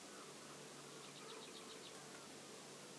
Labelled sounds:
Lesser Whitethroat (Curruca curruca)
- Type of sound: song
- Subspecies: curruca
- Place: Knott End-on-Sea, Fylde, Lancashire, England, United Kingdom
- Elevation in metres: 0
- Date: 2018-04-28 00:46